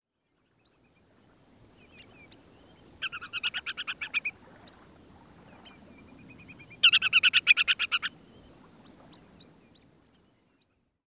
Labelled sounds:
Eurasian Whimbrel (Numenius phaeopus)
- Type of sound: call, flight call
- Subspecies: variegatus
- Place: Jiuduansha Wetland National Nature Reserve, Shanghai, China
- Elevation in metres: 0
- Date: 2023-09-08 16:18